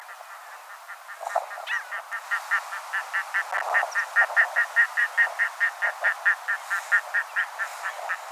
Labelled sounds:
Red-throated Loon (Gavia stellata)
- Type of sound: flight call
- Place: Slettnes, Norway
- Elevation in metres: 20
- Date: 2011-07-28 10:00